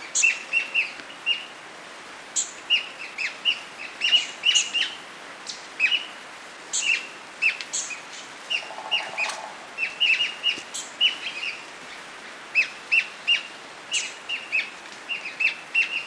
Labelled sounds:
Ferruginous Antbird (Drymophila ferruginea)
- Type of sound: call